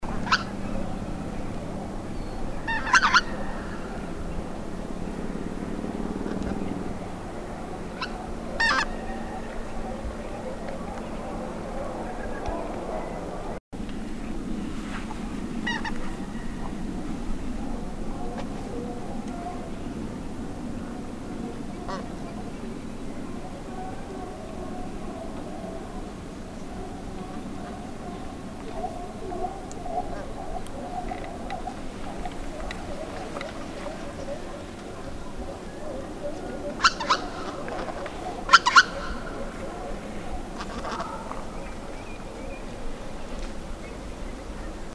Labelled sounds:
Greater White-fronted Goose (Anser albifrons)
- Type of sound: call
- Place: Rocky Point Bird Observatory, Metchosin, Vancouver Island, BC, Canada
- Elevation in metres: 0
- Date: 2014-09-27 09:00
- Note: 2 individuals; calls in flight just prior to landing